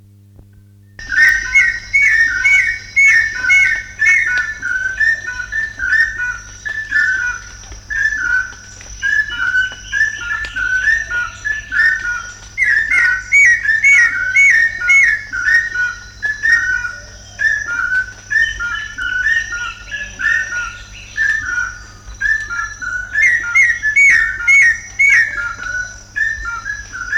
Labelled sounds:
Chestnut-headed Crake (Rufirallus castaneiceps)
- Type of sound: duetting
- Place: Yasuni Research Station, Ecuador
- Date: 2002-09-27 07:00
- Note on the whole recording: Distance to mike: 15 m. duetting. Habitat: Evergreen lowland forest, Cocha side: marshy areas fringing ox-bow lakes. Ref: EC03A